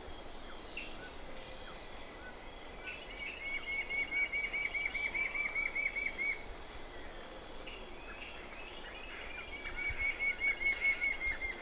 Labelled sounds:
Curve-billed Scythebill (Campylorhamphus procurvoides)
- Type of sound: song